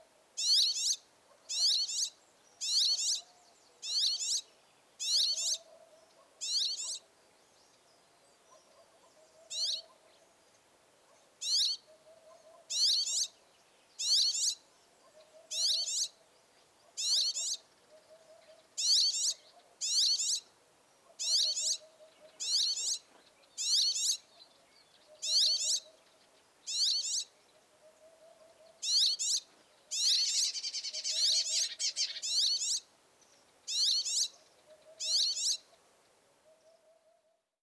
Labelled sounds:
Rock Sparrow (Petronia petronia)